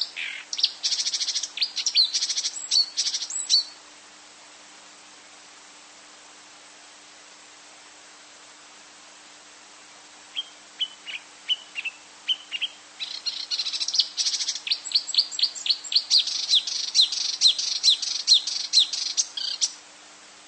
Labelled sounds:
Marsh Warbler (Acrocephalus palustris)
- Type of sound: song